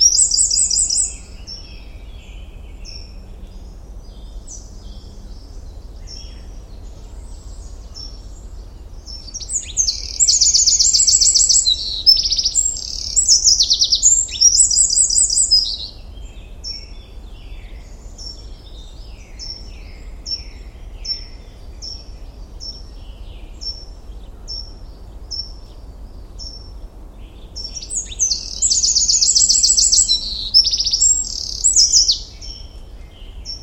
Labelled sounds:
Eurasian Wren (Troglodytes troglodytes)